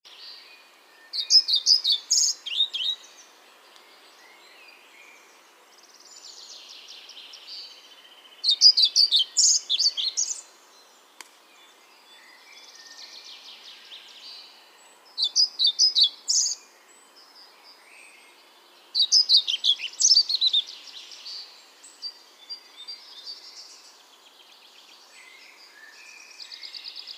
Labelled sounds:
European Pied Flycatcher (Ficedula hypoleuca)
- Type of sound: song
- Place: Cronebos, Hilversum, Netherlands
- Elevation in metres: 10
- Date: 2010-04-17 6:00
- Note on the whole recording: Song of male in breeding habitat (old beech forest)